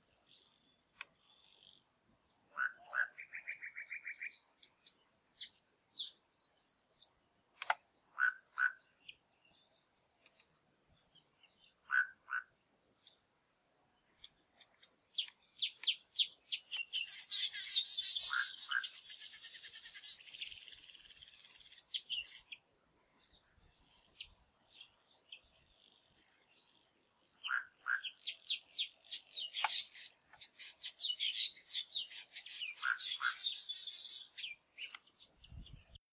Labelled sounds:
Bokmakierie (Telophorus zeylonus)